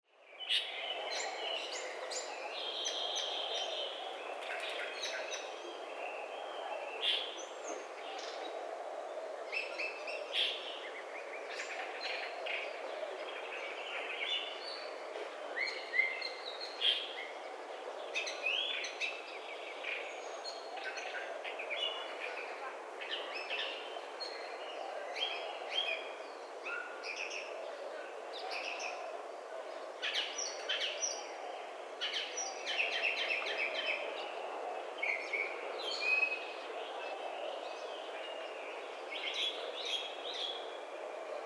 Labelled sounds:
Chinese Blackbird (Turdus mandarinus)
- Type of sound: call, imitation, song
- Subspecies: mandarinus
- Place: Tianlin Community, Shanghai, China
- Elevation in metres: 10
- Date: 2022-03-02 09:00
- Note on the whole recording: TASCAM DR-44WL 效鸣对象 mimicked objects: - 0:39 八哥 Crested Myna - 0:42 黑尾蜡嘴雀 Chinese Grosbeak - 0:45 斑鸫 Dusky Thrush - 0:46 画眉 Chinese Hwamei - 0:53 黑尾蜡嘴雀 Chinese Grosbeak - 1:16 自行车锁 bicycle lock - 1:26 暗绿绣眼鸟 Swinhoe's White-eye - 2:13 自行车锁 bicycle lock - 2:19 八哥 Crested Myna - 2:23 猫 cat - 2:25 灰椋鸟 White-cheeked Starling - 2:34 暗绿绣眼鸟 Swinhoe's White-eye - 2:36 黑领椋鸟 Black-collared Starling - 2:44 八哥 Crested Myna - 2:51 黑尾蜡嘴雀 Chinese Grosbeak - 2:53 八哥 Crested Myna - 2:56 狗 dog - 3:07 喜鹊 Oriental Magpie - 3:09 白头鹎 Light-vented Bulbul - 3:17 喜鹊 Oriental Magpie - 3:45 黑尾蜡嘴雀 Chinese Grosbeak - 3:55 八哥 Crested Myna - 4:04 棕背伯劳 Long-tailed Shrike - 4:09 鹊鸲 Oriental Magpie-Robin - 4:17 黑领椋鸟 Black-collared Starling - 4:37 斑鸫 Dusky Thrush - 4:48 喜鹊 Oriental Magpie - 4:51 黑领椋鸟 Black-collared Starling - 4:58 喜鹊 Oriental Magpie - 5:01 黑枕黄鹂 Black-naped Oriole - 5:03 灰椋鸟 White-cheeked Starling - 5:09 自行车锁 bicycle lock - 5:21 画眉 Chinese Hwamei - 6:36 八哥 Crested Myna - 6:48 斑鸫 Dusky Thrush - 6:50 棕背伯劳 Long-tailed Shrike - 6:58 八哥 Crested Myna - 7:27 灰椋鸟 White-cheeked Starling - 7:34 八哥 Crested Myna - 7:36 喜鹊 Oriental Magpie - 7:45 白腹鸫 Pale Thrush - 7:51 灰椋鸟 White-cheeked Starling - 8:00 斑鸫 Dusky Thrush - 8:03 灰椋鸟 White-cheeked Starling - 8:06 斑鸫 Dusky Thrush - 8:08 喜鹊 Oriental Magpie - 8:11 电话铃声 ringtone - 8:25 八哥 Crested Myna - 8:29 猫 cat - 8:35 自行车锁 bicycle lock - 8:55 黑领椋鸟 Black-collared Starling - 9:11 喜鹊 Oriental Magpie - 9:13 自行车锁 bicycle lock